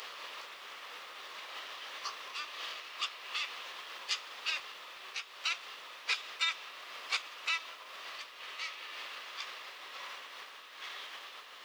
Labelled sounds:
Western Cattle Egret (Bubulcus ibis)
- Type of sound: flight call, nocturnal flight call
- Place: Plaça Vila VNG - Catalunya, Spain
- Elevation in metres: 20
- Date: 2023-01-25 07:35